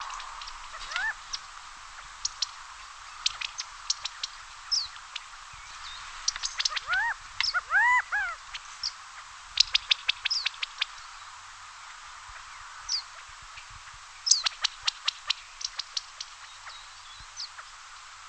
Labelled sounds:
California Quail (Callipepla californica)
- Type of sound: song, call
- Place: Anza-Borrego desert, CA, United States
- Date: 2007-02-20 07:55
- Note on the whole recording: ID certainty 100%. (Archiv. tape 500 side A track 470 seq. A)